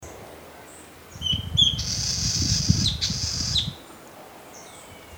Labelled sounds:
Klages's Antbird (Drymophila klagesi)
- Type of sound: song
- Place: RNA Hormiguero de Torcoroma, Ocaña, Norte de Santander, Colombia
- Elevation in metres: 1600
- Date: 2014-03-19 10:00